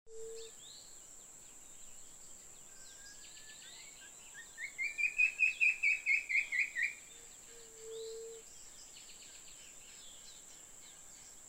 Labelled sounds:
Cocoa Woodcreeper (Xiphorhynchus susurrans)
- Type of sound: song
- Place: Ipeti, Panama
- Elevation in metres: 90
- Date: 2008-03-10 10:30
- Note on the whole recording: Open orchard habitat